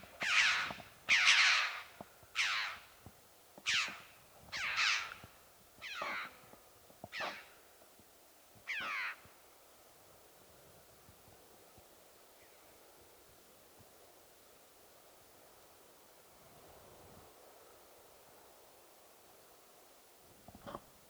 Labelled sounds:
Red-billed Chough (Pyrrhocorax pyrrhocorax)
- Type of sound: flight call
- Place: Cavall Bernat de Llaberia (near Colldejou), Tarragona, Catalunya, Spain
- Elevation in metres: 800
- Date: 2023-12-30 17:00